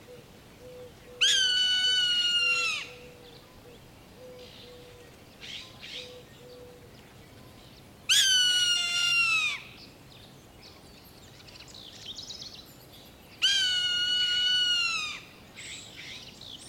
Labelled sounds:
Swainson's Hawk (Buteo swainsoni)
- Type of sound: call
- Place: Verona, Sutter County, California, United States
- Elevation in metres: 10
- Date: 2017-04-16 09:30